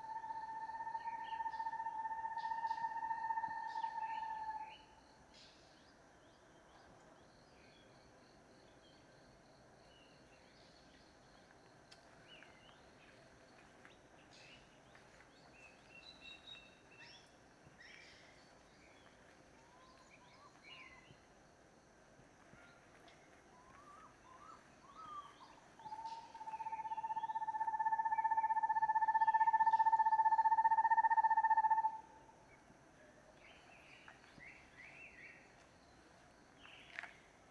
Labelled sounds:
Asian Barred Owlet (Glaucidium cuculoides)
- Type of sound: song